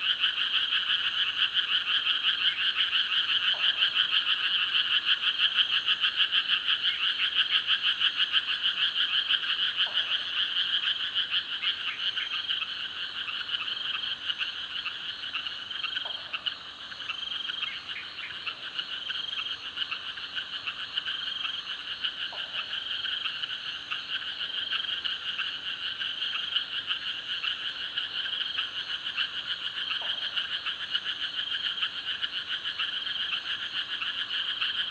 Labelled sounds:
Broad-palmed Frog (Litoria latopalmata)
- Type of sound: advertisement call